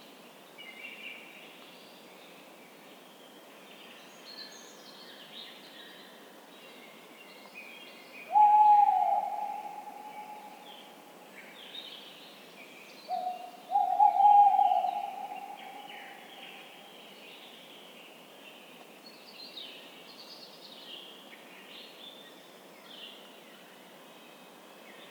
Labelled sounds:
Tawny Owl (Strix aluco)
- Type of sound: song